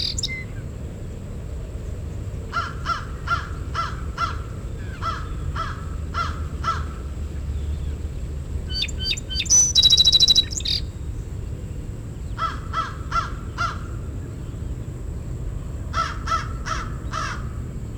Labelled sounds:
Song Sparrow (Melospiza melodia)
- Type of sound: song